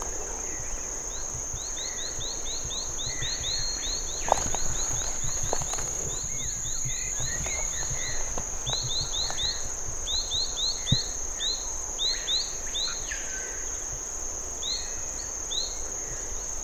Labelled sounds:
Plumbeous Euphonia (Euphonia plumbea)
- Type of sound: call, song
- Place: La Escalera - Canaima National Park - Venezuela, Venezuela
- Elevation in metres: 1400
- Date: 2017-01-29 07:00